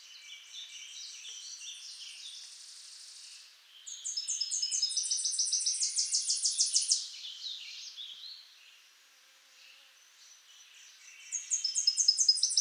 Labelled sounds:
Tennessee Warbler (Leiothlypis peregrina)
- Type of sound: song